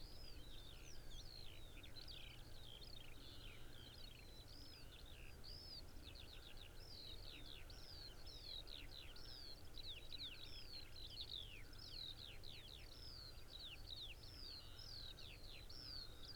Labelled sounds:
Eurasian Skylark (Alauda arvensis)
- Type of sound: song